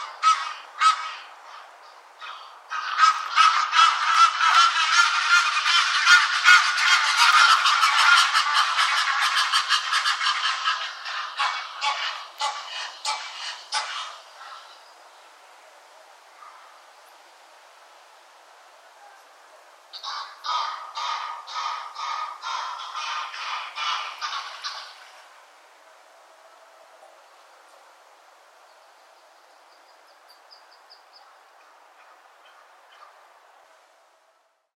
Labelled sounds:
Egyptian Goose (Alopochen aegyptiaca)